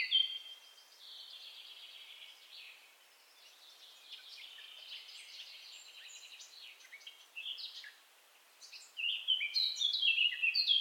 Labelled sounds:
Eurasian Blackcap (Sylvia atricapilla)
- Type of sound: song